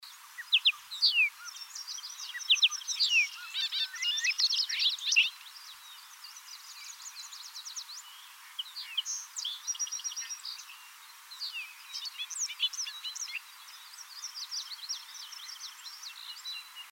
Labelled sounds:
Bobolink (Dolichonyx oryzivorus)
- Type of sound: song
- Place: Indian Springs Metropark, Oakland County, Michigan, United States
- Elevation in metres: 300
- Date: 2016-06-03 10:00